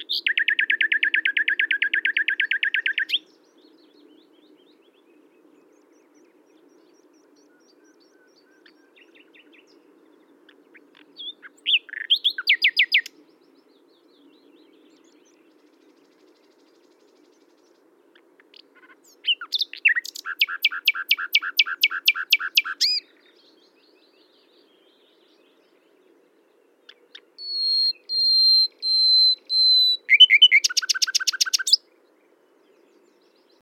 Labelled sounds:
Common Nightingale (Luscinia megarhynchos)
- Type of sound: song